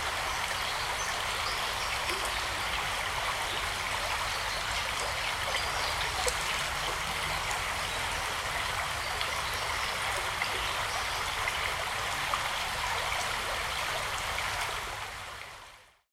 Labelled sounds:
White-throated Dipper (Cinclus cinclus)
- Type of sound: song